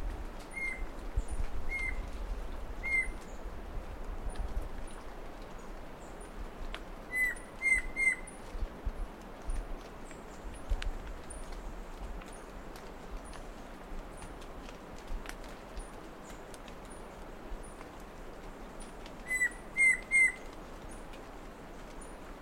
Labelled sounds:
White-bellied Antpitta (Grallaria hypoleuca)
- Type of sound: song - call - song